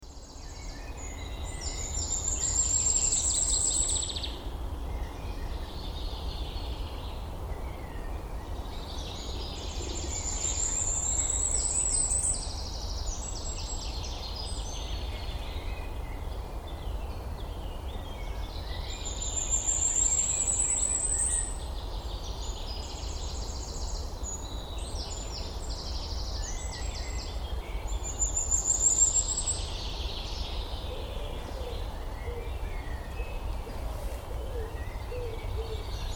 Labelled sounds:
Common Firecrest (Regulus ignicapilla)
- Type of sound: song
- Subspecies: ignicapilla
- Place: Crassy, Divonne, Ain, France
- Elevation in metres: 460
- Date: 2012-05-18 10:00